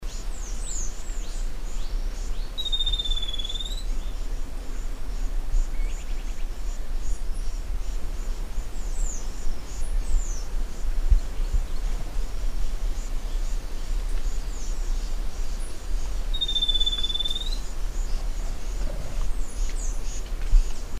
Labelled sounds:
Chestnut-crowned Becard (Pachyramphus castaneus)
- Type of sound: call?
- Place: Parque Estadual Intervales, SP, Brazil
- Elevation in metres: 850
- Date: 2008-04-08 14:00